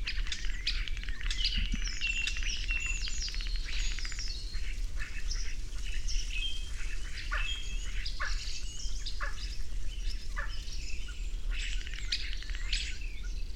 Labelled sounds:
Common Starling (Sturnus vulgaris)
- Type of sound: song